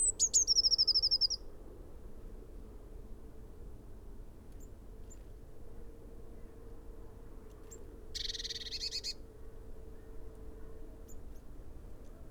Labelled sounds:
Eurasian Blue Tit (Cyanistes caeruleus)
- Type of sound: call
- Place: Ryedale District (near West Heslerton), North Yorkshire, England, United Kingdom
- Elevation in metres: 160
- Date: 2018-02-14 07:14